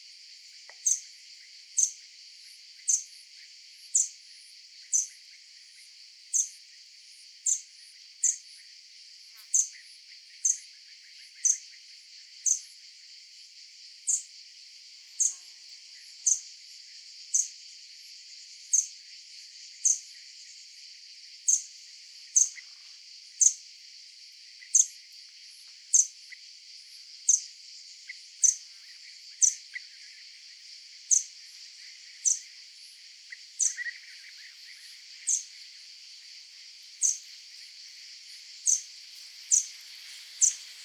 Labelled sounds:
Cirl Bunting (Emberiza cirlus)
- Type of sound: begging call, call
- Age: juvenile
- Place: Saint-Gilles, Gard, Occitanie, France
- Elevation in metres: 10
- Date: 2017-07-22 09:00